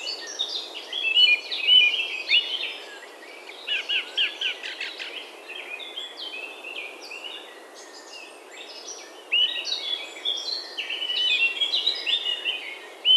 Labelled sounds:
Song Thrush (Turdus philomelos)
- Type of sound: song